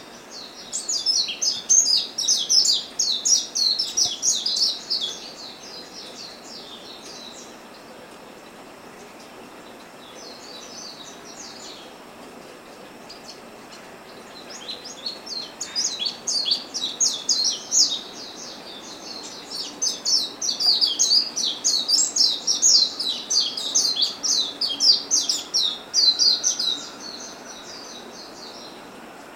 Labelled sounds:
Warbling White-eye (Zosterops japonicus)
- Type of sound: song